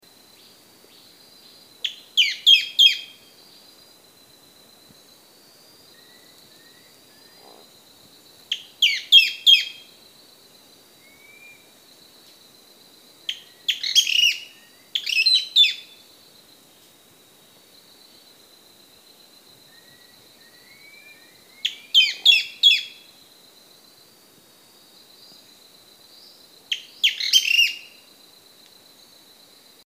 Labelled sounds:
Serra do Mar Tyrant-Manakin (Neopelma chrysolophum)
- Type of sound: song
- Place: Serra do Gandarela, Rio Acima, Minas Gerais, Brazil
- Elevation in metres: 1400
- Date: 2011-12-23 06:36